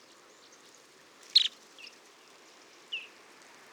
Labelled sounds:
Curlew Sandpiper (Calidris ferruginea)
- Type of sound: flight call
- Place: Île-de-Sein, Finistère, Bretagne, France
- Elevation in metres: 0
- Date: 2020-09-07 08:00